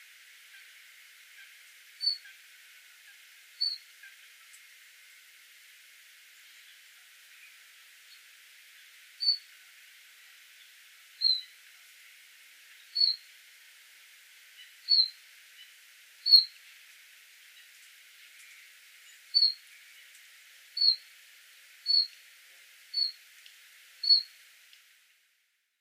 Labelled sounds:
Common Chiffchaff (Phylloscopus collybita)
- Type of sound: call
- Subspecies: tristis
- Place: Cotswold District (near Shorncote), Gloucestershire, England, United Kingdom
- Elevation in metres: 90
- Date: 2014-11-26 15:30
- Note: Bird was also a Siberian plumage wise